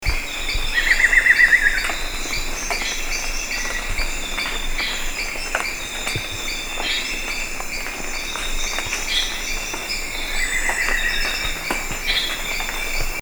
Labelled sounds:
Amazonian Barred Woodcreeper (Dendrocolaptes certhia)
- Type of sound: canto
- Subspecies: juruanus
- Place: Abunã - Transecto 09 - ME, Porto Velho-RO, Rondônia, Brazil
- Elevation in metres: 140
- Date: 2015-11-04 05:45
- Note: habitat:Amazônia - Terra Firme; recorder:Sony PCM-M10; microphone:Sennheiser ME-066; volume setting:6.; weather:Nublado